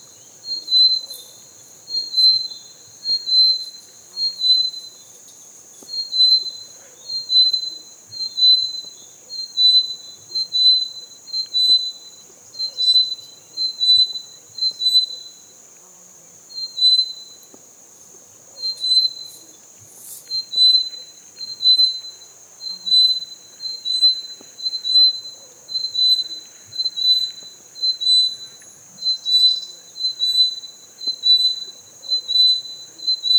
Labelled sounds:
Jameson's Wattle-eye (Platysteira jamesoni)